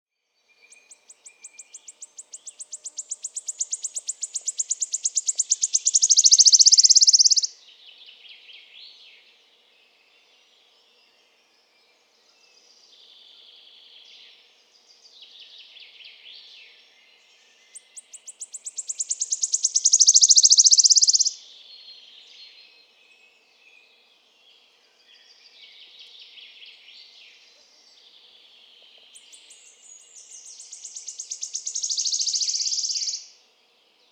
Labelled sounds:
Wood Warbler (Phylloscopus sibilatrix)
- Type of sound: song
- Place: Kvasovo, Berehivs'kyi district, Zakarpattia Oblast, Ukraine
- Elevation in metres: 120
- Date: 2023-04-29 13:35